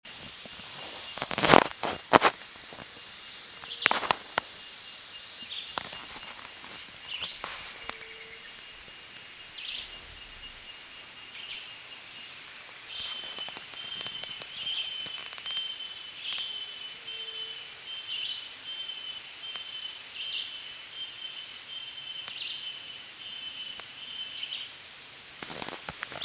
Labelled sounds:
Chivi Vireo (Vireo chivi)
- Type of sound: song
- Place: Porto Ferreira - Sao Paulo State, Brazil
- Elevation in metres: 600
- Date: 2012-08-10
- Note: In flight, from the middle of recording